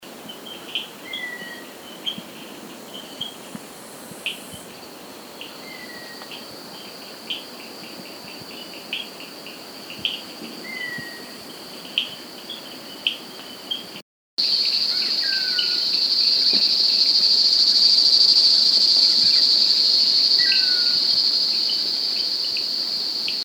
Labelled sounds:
Rufous-faced Antpitta (Grallaria erythrotis)
- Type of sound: call
- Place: Sta Cruz: Camino a Locotal, 2.9 km NNE Mirador de Siberia, Bolivia
- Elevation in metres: 2210
- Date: 2023-01-28 05:41